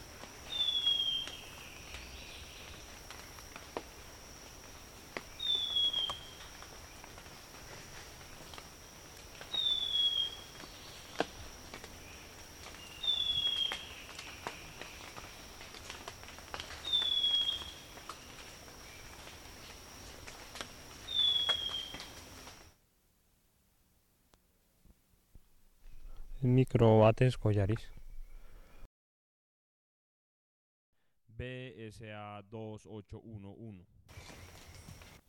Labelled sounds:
Collared Gnatwren (Microbates collaris)